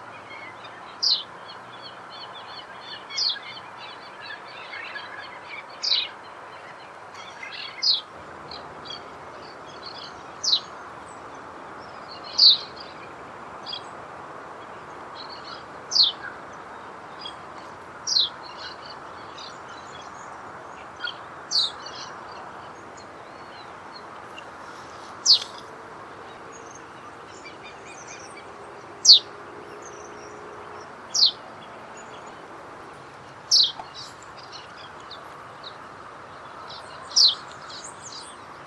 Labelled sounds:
Southern Yellowthroat (Geothlypis velata)
- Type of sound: call